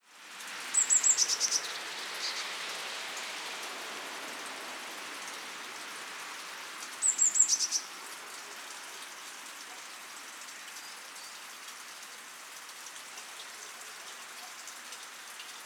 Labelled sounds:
Eurasian Blue Tit (Cyanistes caeruleus)
- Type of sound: call
- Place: Moissan (near Albi), Tarn, Occitanie, France
- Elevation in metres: 180
- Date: 2020-01-24 13:30
- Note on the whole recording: High-pass filtered (2500Hz, 6dB)